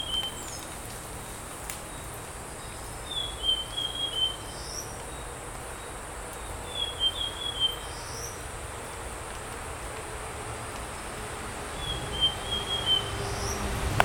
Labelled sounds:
Pale Blue Flycatcher (Cyornis unicolor)
- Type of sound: song
- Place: Cangar-Tahura Raden Soerjo, East Java, Indonesia
- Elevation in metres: 1600
- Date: 2017-09-04 08:00